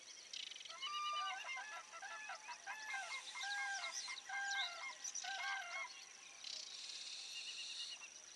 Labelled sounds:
Common Crane (Grus grus)
- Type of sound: duet
- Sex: female, male
- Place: Lawki Swamp, Biebrza NP, Gm. Trzcianne, moniecki, podlaskie, Poland
- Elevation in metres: 100
- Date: 2020-06-17 4:35
- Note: automatic record, open swamp, SEO begging call